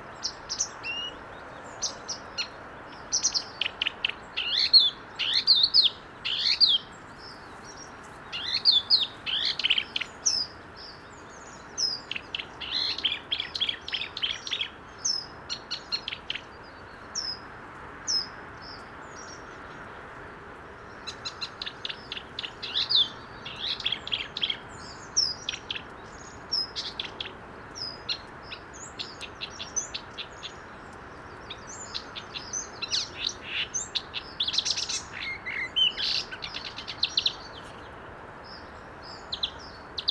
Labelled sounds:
Marsh Warbler (Acrocephalus palustris)
- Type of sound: song